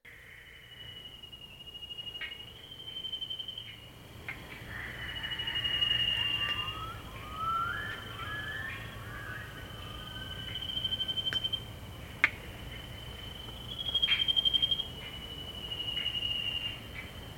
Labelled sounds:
Band-tailed Guan (Penelope argyrotis)
- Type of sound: song
- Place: PNN Sierra Nevada de Santa Marta, Santa Marta, Magdalena, Colombia
- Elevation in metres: 2600
- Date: 2003-05-17